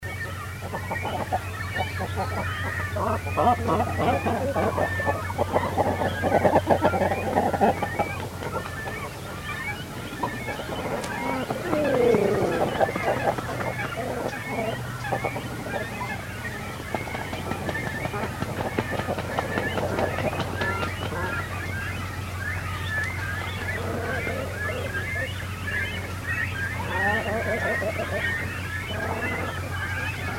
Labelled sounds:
Great Cormorant (Phalacrocorax carbo)
- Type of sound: call, calls from colony
- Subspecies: sinensis
- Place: Skarvesøen, Nordstrand, Skagen, Denmark
- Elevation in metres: 0
- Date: 2017-05-23 12:15
- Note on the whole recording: Colony with large young in the nests